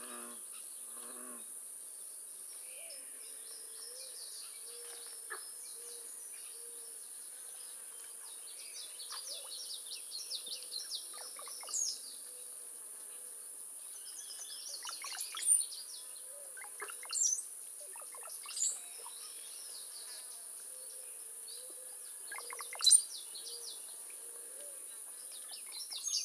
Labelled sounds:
Brown-headed Cowbird (Molothrus ater)
- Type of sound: song